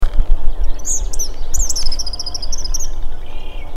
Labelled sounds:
Eastern Kingbird (Tyrannus tyrannus)
- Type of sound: song
- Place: Tamarack Ranch SWA, E Sector, Logan County, Colorado, United States
- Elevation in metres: 1100
- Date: 2016-06-01 06:13